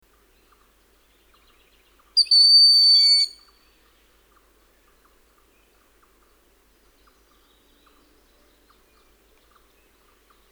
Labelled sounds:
Broad-winged Hawk (Buteo platypterus)
- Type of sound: call
- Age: juvenile
- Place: Elsen's Hill, DuPage County, Illinois, United States
- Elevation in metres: 240
- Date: 2019-05-26 15:19
- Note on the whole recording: Long intervals between calls not removed